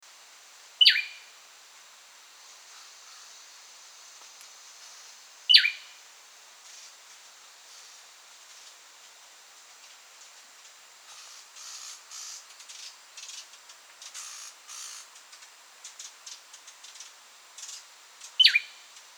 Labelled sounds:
Riverside Wren (Cantorchilus semibadius)
- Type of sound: call, song
- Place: Esquinas lodge, Piedras Blancas NP, Puntarenas, Costa Rica
- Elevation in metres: 260
- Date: 2016-12-13 11:27